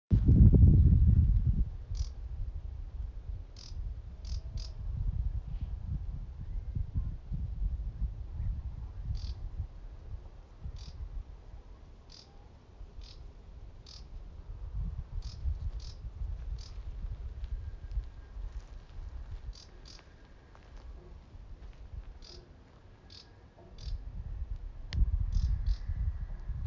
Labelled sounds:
Masked Shrike (Lanius nubicus)
- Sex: male
- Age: adult
- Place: Yasuj, Kohgiluyeh and Boyer-Ahmad Province, Iran
- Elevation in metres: 1900
- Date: 2021-08-25 19:00